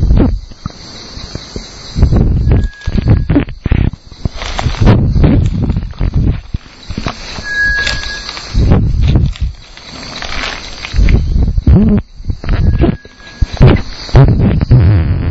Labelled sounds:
Cinereous Tinamou (Crypturellus cinereus)